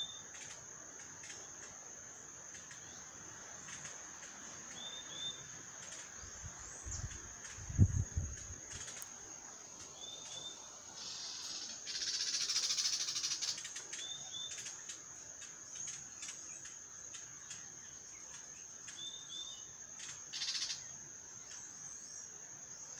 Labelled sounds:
Bay Wren (Cantorchilus nigricapillus)
- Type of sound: call